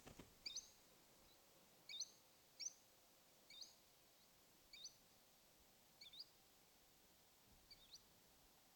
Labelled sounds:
Green Sandpiper (Tringa ochropus)
- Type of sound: flight call
- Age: adult
- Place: Viborg, Viborg Municipality, Central Denmark Region, Denmark
- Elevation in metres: 40
- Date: 2020-12-16 15:24
- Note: Suspected Tringa ochropus. The bird was very similar to Actitis hypoleucos in both size and shape but lacking the white up in front of the wings when seen from the side. White belly but greyish/speckled head, neck, and breast (the light could have been better!) Near-constant rocking motion. In flight, bright white tail and lower back, otherwise quite dark. Resting on the bank of a semi-permanent pond in a pasture